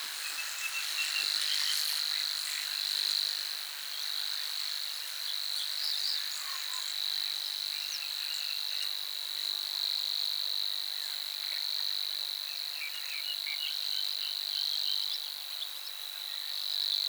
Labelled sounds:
Savi's Warbler (Locustella luscinioides)
- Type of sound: song
- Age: adult
- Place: Teerofenbrücke, Nationalpark Unteres Odertal (near Schwedt), Brandenburg, Germany
- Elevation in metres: 0
- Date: 2019-05-25 17:08
- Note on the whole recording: the Savi's Warbler sings a 3 minute long phrase at the beginning. Afternoon songs In the background, especially from Great Reed Warbler, Golden Oriole and Cuckoo. The Oriole sings and calls croaking from 02:59